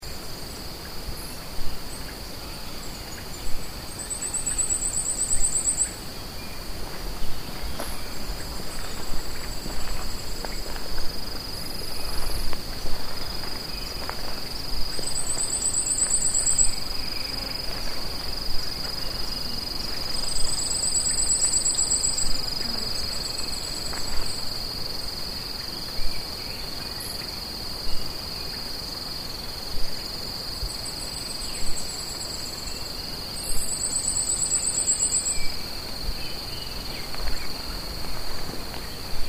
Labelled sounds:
Fawn-breasted Tanager (Pipraeidea melanonota)
- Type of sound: call
- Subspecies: melanonota
- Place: A 2 km al W de El Monolito, límite del PN Calilegua, Jujuy, Argentina
- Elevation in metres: 1800
- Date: 2013-01-29 11:00